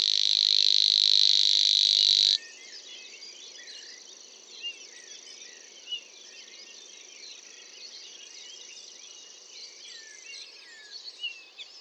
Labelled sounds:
Savi's Warbler (Locustella luscinioides)